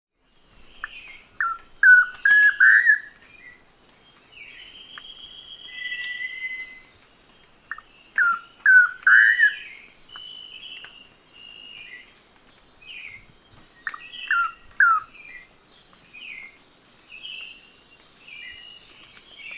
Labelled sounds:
Choco Poorwill (Nyctiphrynus rosenbergi)
- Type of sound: song
- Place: Playa de Oro, Esmeraldas, Ecuador
- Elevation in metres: 250
- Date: 2012-02-23 19:30